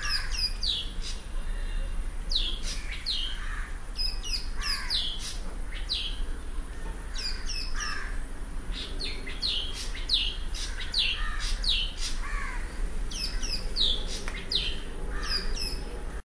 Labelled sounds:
Jerdon's Leafbird (Chloropsis jerdoni)
- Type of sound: call